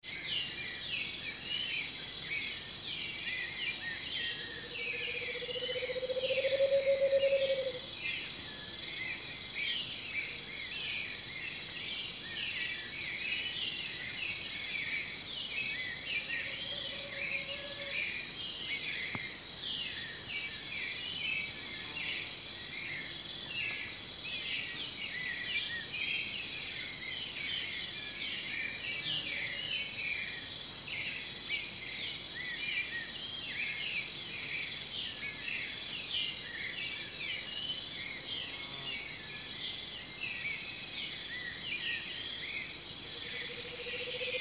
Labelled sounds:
Scaled Antpitta (Grallaria guatimalensis)
- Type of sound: song
- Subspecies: regulus
- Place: Zamora-Chinchipe: E Chito Juntas, Ecuador
- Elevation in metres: 1190
- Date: 2004-02-14 06:00
- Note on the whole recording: 2 birds. Patch of semi-humid forest